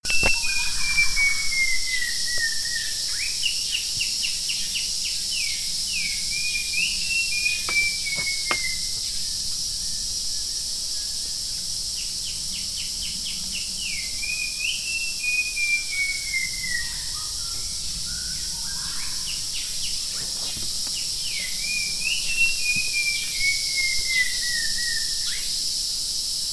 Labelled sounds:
Rufous-crowned Babbler (Malacopteron magnum)
- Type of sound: song
- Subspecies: magnum
- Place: Taman Negara National Park, Malaysia
- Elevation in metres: 220
- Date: 2019-05-30 16:00